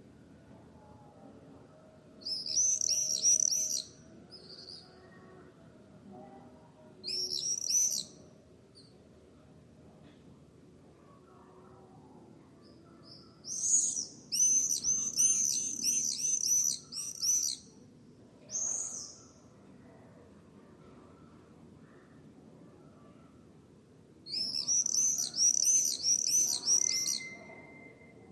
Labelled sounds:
Common Swift (Apus apus)
- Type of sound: duet